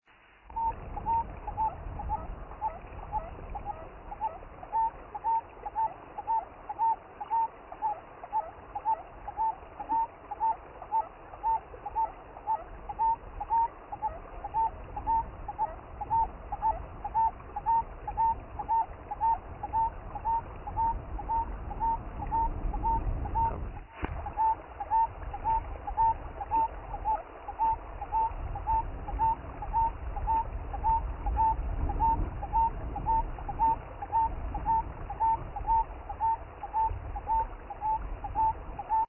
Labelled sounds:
Grey-breasted Seedsnipe (Thinocorus orbignyianus)
- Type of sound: song
- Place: Laguna Horcones, Mendoza, Argentina
- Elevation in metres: 3200
- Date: 1984-01-21 11:00